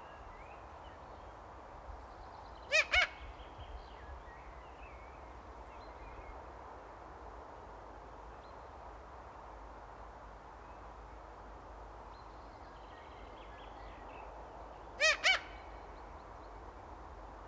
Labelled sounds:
Eurasian Eagle-Owl (Bubo bubo)
- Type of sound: alarm call